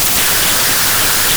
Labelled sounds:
Leptophyes boscii
- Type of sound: calling song
- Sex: male
- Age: adult
- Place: Verona, Mt. Baldo, Italy
- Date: 1981-07-10
- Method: studio recording
- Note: Filename: lebo8116_250.wav; light: position-detection lamp; tape no.: R81-2; unbeklebt; Mikroentfernung 7 cm